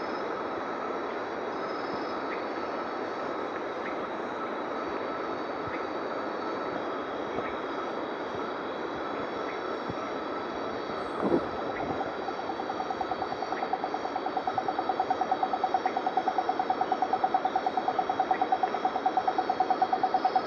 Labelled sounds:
Black-capped Screech Owl (Megascops atricapilla)